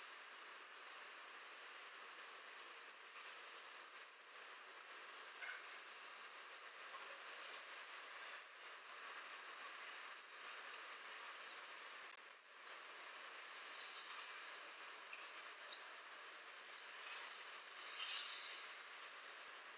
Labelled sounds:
Western Yellow Wagtail (Motacilla flava)
- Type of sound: nocturnal flight call
- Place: Plaça Vila VNG - Catalunya, Spain
- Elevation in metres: 20
- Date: 2021-09-21 07:04